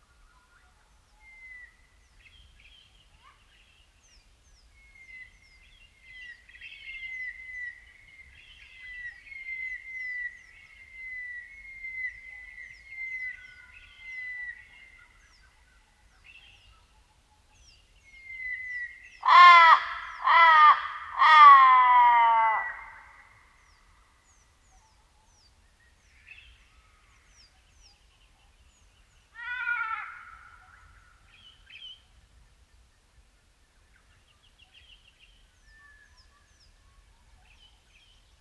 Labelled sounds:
Australian Raven (Corvus coronoides)
- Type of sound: call